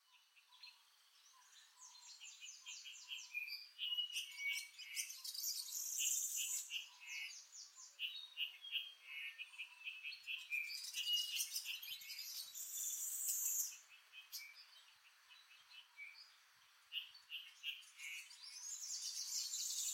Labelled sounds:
Brown-throated Wattle-eye (Platysteira cyanea)
- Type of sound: song
- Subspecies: cyanea
- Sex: male
- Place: TASOK grounds, Kinshasa, Congo (Democratic Republic)
- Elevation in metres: 340
- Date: 2016-02-06 08:00